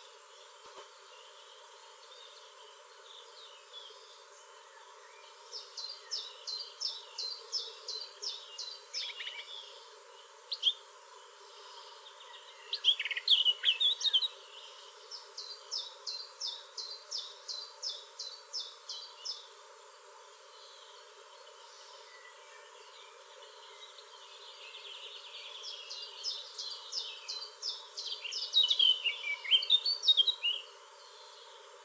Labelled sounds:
Common Chiffchaff (Phylloscopus collybita)
- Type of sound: song